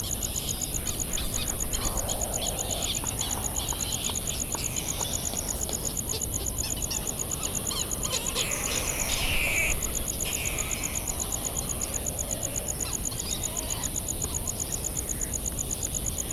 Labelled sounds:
Bonin Petrel (Pterodroma hypoleuca)